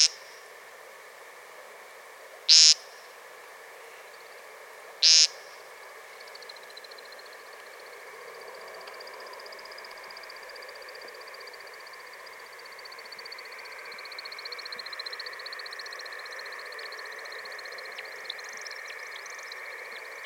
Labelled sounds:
American Woodcock (Scolopax minor)